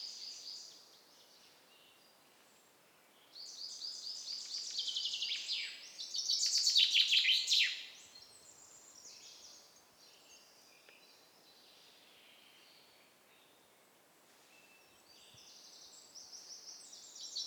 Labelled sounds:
Common Chaffinch (Fringilla coelebs)
- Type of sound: song